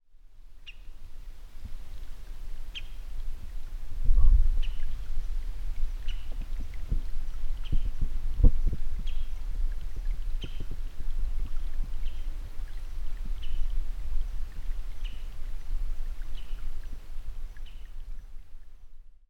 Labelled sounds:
Syrian Woodpecker (Dendrocopos syriacus)
- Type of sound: call
- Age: adult
- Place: Kelvaz, Lerik, Ardabil, Azerbaijan
- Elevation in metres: 1500
- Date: 2022-10-20 17:30
- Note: Calls from bird that flew in, landing in old trees near small stream bed in very arid area. Location as mapped is very approximate; recorded as 'Zuvand'